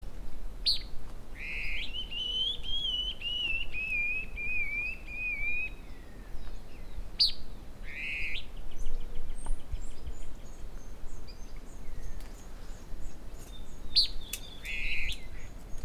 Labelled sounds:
Pacific Elaenia (Myiopagis subplacens)
- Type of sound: call
- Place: trail to Q.Shambo, Zona Reservada Laquipampa, Ferrenafe, Lambayeque, Peru
- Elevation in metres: 1300
- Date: 2013-06-11 08:30